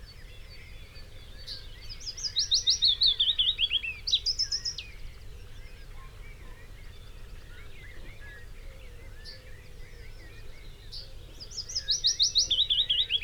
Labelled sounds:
Willow Warbler (Phylloscopus trochilus)
- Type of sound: song